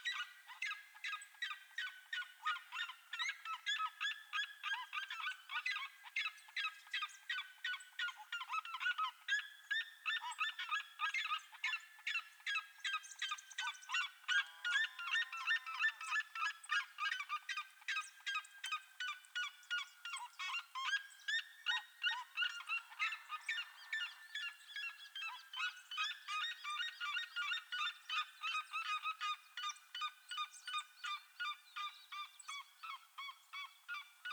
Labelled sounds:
Red-legged Seriema (Cariama cristata)
- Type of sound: alarm call